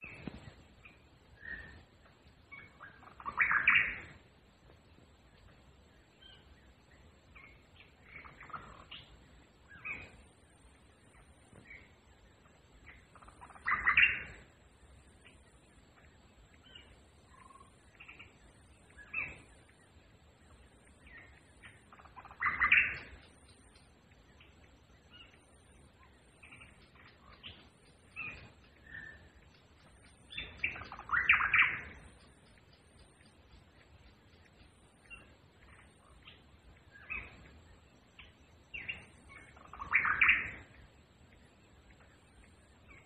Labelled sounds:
Eastern Nicator (Nicator gularis)
- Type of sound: song
- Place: Pugu Hills Nature Forest, Tanzania
- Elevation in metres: 200
- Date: 2024-04-10 13:34